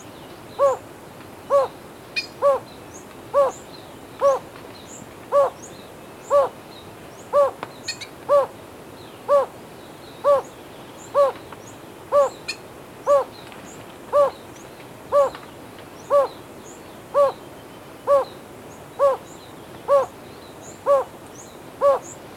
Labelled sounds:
Jocotoco Antpitta (Grallaria ridgelyi)